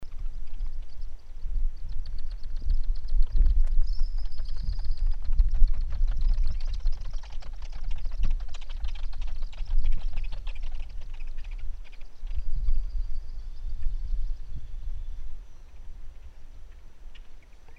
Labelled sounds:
Northern Jacana (Jacana spinosa)
- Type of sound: alarm call
- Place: Turrialba, Turrialba, Cartago, Costa Rica
- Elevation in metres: 600
- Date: 2014-02-01 15:00
- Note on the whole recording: Agrupación de 4 individuos emitiendo reclamos., pero había una aproximado de 10 individuos alrededor